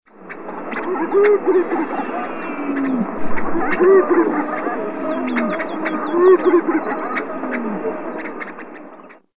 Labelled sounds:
Masked Duck (Nomonyx dominicus)
- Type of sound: call
- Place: Estancia Guaranina, San Javier, Santa Fe, Argentina
- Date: 2007-11-01